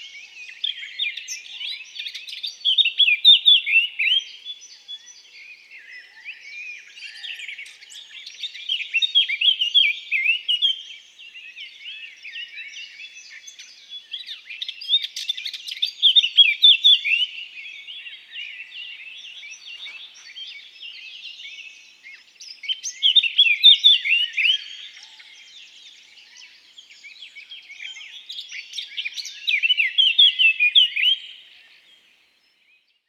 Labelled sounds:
Eurasian Blackcap (Sylvia atricapilla)
- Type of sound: song